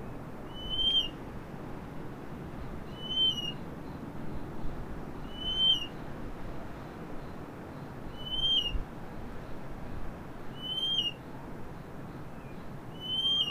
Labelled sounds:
Black-bellied Storm Petrel (Fregetta tropica)
- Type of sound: song